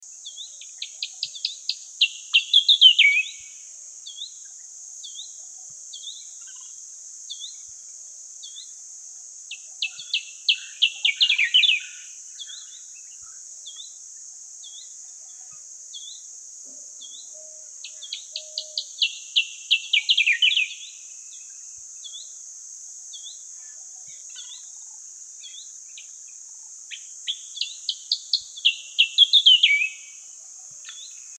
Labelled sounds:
Moustached Grass Warbler (Melocichla mentalis)
- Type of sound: song
- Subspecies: mentalis
- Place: Shai Hills Reserve, Ghana
- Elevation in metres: 80
- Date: 2016-04-19